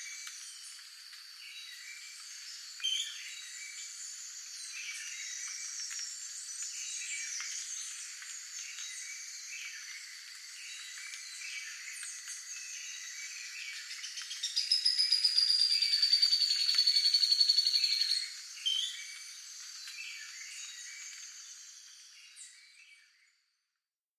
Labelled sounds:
Buff-fronted Foliage-gleaner (Dendroma rufa)
- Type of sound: song